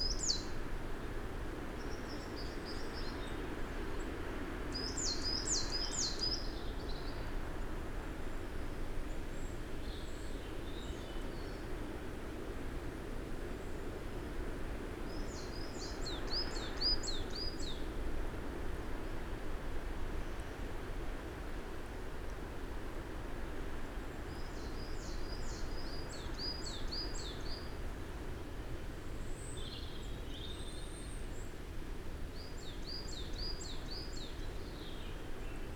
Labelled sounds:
Coal Tit (Periparus ater)
- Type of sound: song